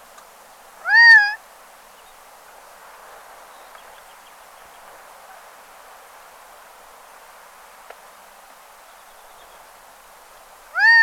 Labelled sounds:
Gambel's Quail (Callipepla gambelii)
- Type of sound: call